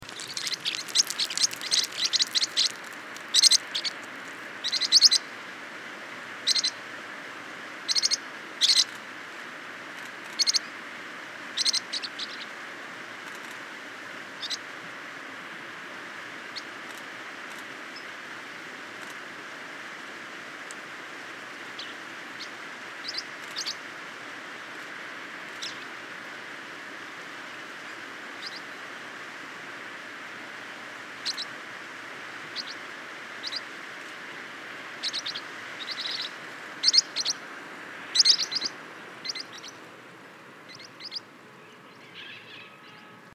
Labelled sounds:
Yellow-faced Parrotlet (Forpus xanthops)
- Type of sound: call
- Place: Balsas, Amazonas, Peru
- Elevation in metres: 2500
- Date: 2010-01-14 12:30
- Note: calls from a pair of birds that flew in at the beginning on the cut, called from the top of a tall tree, then flew off again at the end of the cut. Heavy water noise partially filtered out